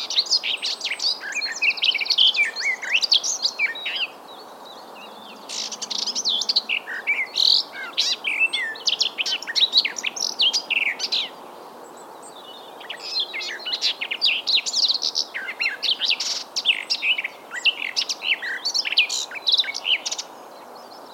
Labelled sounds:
Garden Warbler (Sylvia borin)
- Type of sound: song